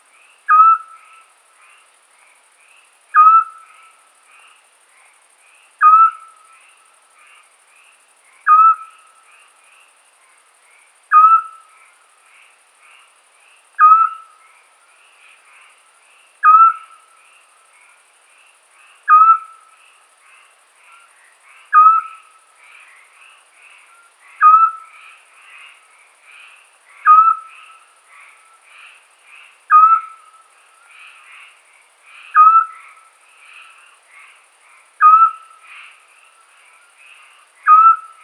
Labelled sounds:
Eurasian Scops Owl (Otus scops)
- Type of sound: song